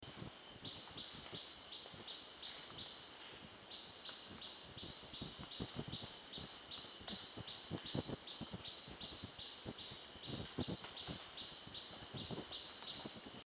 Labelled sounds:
Smoke-colored Pewee (Contopus fumigatus)
- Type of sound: call
- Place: Uiramutã, State of Roraima, Brazil
- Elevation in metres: 1600
- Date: 2019-12-17 07:00